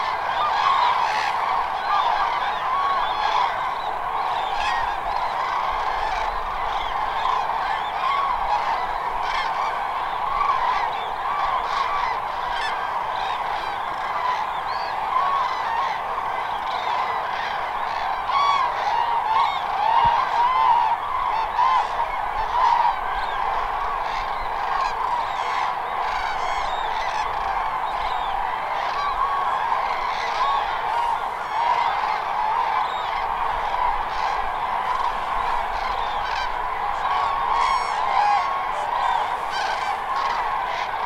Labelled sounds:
Common Crane (Grus grus)
- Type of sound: call
- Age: adult, juvenile
- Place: Balmazújváros, Balmazújváros District, Hajdú-Bihar, Hungary
- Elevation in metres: 90
- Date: 2015-10-23 17:51
- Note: No modification. At least ten thousand Common Cranes gathering to roost in a drained fishpond